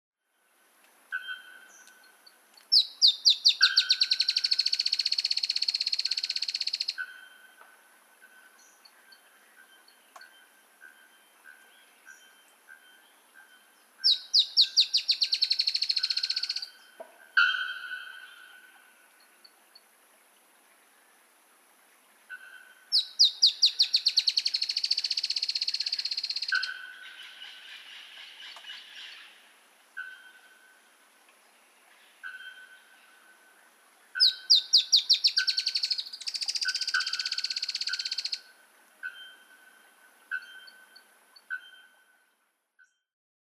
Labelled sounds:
Dusky-tailed Antbird (Drymophila malura)
- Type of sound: song
- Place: Paraibuna, São Paulo, Brazil
- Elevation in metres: 800
- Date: 2013-09-15 17:00